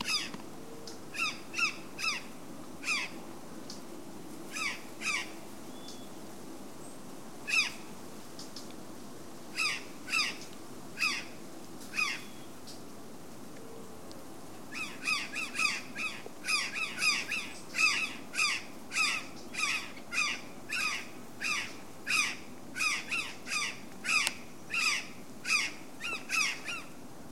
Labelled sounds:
Azure Jay (Cyanocorax caeruleus)
- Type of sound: alarm call
- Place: Florianopolis, Santa Catarina, Brazil
- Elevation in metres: 10
- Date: 2011-12-01 16:30